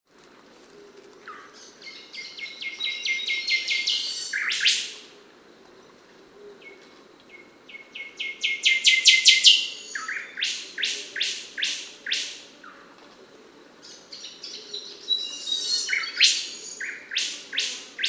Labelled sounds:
Regent Whistler (Pachycephala schlegelii)
- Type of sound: song
- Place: Arfak Mountains, Vogelkop, Papua, Indonesia
- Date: 2009-07-31